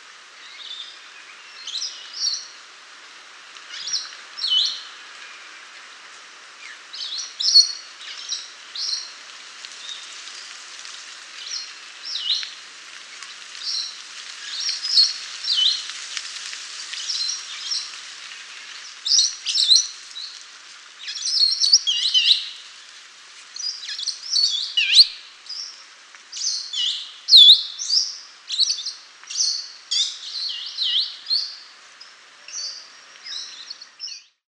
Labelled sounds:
Meyer's Parrot (Poicephalus meyeri)
- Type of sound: call